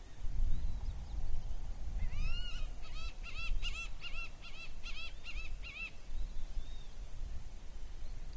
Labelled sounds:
White-tailed Hawk (Geranoaetus albicaudatus)
- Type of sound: alarm call
- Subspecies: colonus
- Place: savane corossony, Sinnamary, French Guiana
- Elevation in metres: 10
- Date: 2021-05-18 08:00
- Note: Vocalization near the nest in savannah. Both perched adults do this call